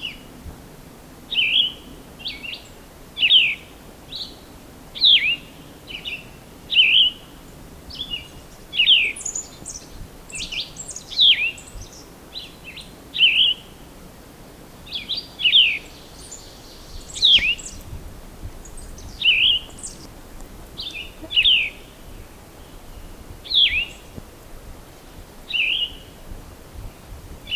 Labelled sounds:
Yellow-throated Vireo (Vireo flavifrons)
- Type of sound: song